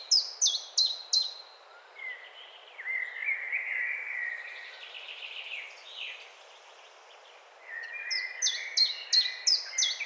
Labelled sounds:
Common Chiffchaff (Phylloscopus collybita)
- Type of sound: song